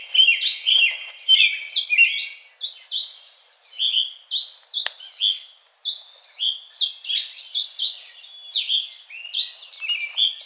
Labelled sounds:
Hutton's Vireo (Vireo huttoni)
- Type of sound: song
- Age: adult
- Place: North Luckiamute Landing SNA, Polk County, Oregon, United States
- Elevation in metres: 50
- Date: 2021-06-30 09:39